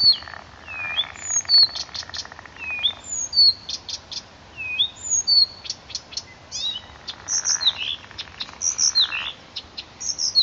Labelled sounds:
Blyth's Reed Warbler (Acrocephalus dumetorum)
- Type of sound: song